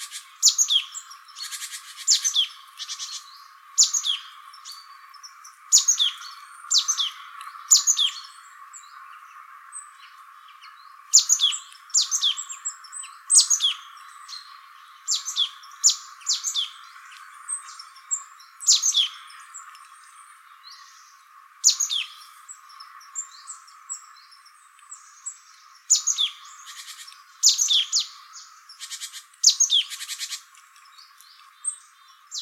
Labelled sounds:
Marsh Tit (Poecile palustris)
- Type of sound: call